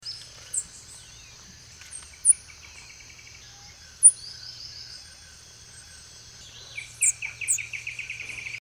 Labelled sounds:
Blue Dacnis (Dacnis cayana)
- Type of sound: call
- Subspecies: glaucogularis
- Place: Yasuní Research Station, Parque Nacional Yasuní, Orellana, Ecuador
- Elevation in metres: 250
- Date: 2010-08-22 07:00
- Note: calls from a female bird, recorded from the canopy tower